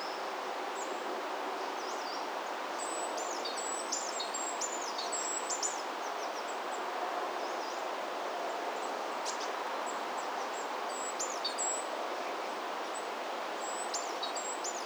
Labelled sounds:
Great Tit (Parus major)
- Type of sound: subsong